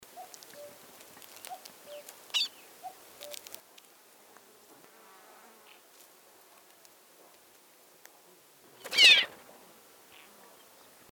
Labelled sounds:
White-winged Snowfinch (Montifringilla nivalis)
- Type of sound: call
- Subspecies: groumgrzimaili
- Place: Gobi Gurvansaikhan National Park, Khankhongor, Umnugovi, Mongolia
- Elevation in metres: 2300
- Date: 2018-06-11 07:31